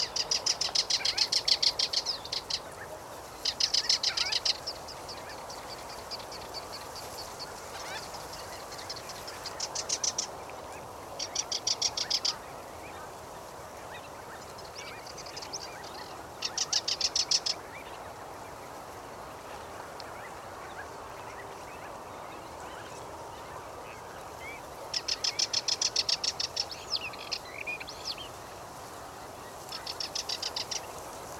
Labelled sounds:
Sardinian Warbler (Curruca melanocephala)
- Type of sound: call
- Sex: male
- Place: Villeneuve-lès-Maguelone, Hérault, Occitanie, France
- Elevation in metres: 0
- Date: 2022-05-24 11:30